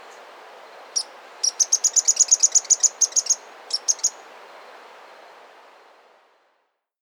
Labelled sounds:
Torrent Tyrannulet (Serpophaga cinerea)
- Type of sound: call
- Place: Ukuku Rural Lodge, Juntas, Ibague, Tolima, Colombia @ (4.5585, -75.3275), Colombia
- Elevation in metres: 1900
- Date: 2020-07-18 07:30